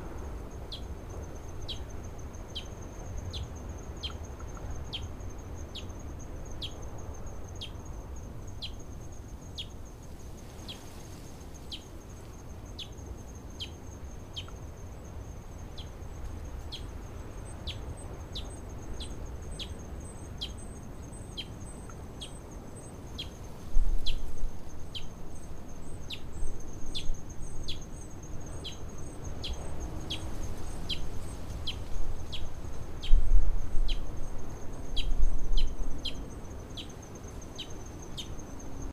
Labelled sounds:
Brazilian Tanager (Ramphocelus bresilia)
- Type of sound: call